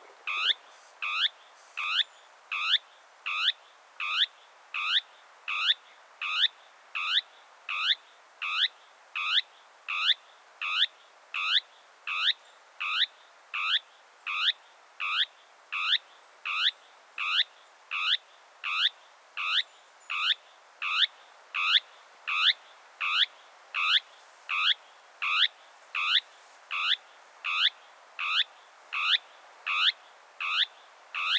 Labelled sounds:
Dusky Tapaculo (Scytalopus fuscus)
- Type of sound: song